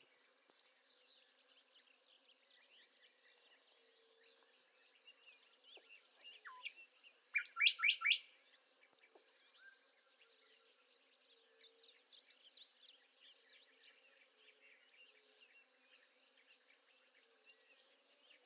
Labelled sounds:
Sinaloa Wren (Thryophilus sinaloa)
- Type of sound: song